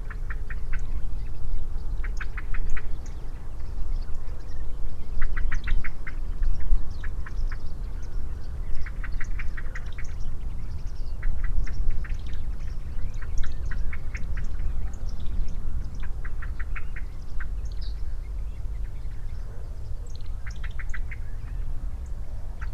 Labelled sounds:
Common Blackbird (Turdus merula)